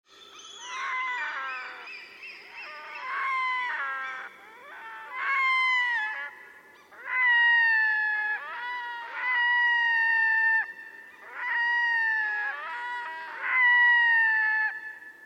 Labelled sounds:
Red-throated Loon (Gavia stellata)
- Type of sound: call
- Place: Knuthöjdmossen, Hällefors Närke, Sweden
- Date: 2010-07-19 05:00